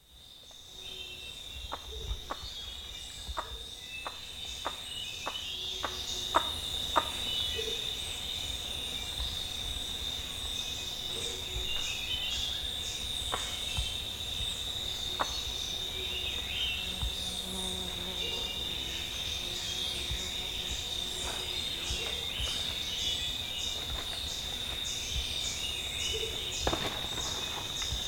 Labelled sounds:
White-throated Toucanet (Aulacorhynchus albivitta)
- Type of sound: song, , song/mecánico
- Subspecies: griseigularis
- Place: Hacienda Termópilas, El Laurel, Neira, Caldas, Colombia
- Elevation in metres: 2250
- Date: 2002-02-25